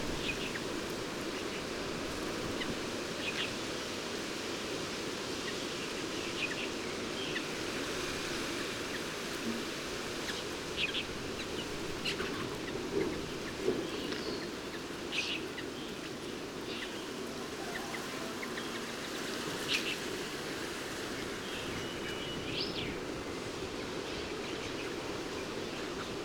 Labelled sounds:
Brambling (Fringilla montifringilla)
- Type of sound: call
- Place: Dongyin Vegetation Garden, Taiwan
- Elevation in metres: 20
- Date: 2021-04-18 08:00